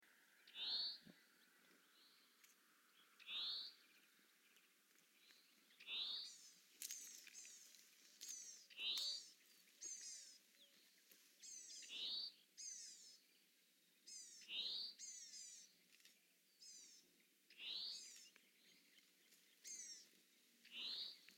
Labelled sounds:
Spotted Towhee (Pipilo maculatus)
- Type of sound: call
- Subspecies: maculatus
- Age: adult
- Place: Azumbilla, Nicolás Bravo, Puebla, Mexico
- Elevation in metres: 2200
- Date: 2021-12-22 07:30